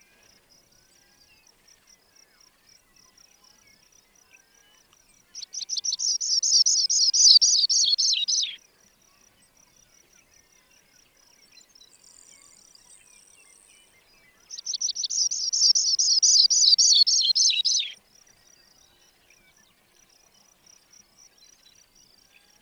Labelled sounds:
Sprague's Pipit (Anthus spragueii)
- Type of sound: song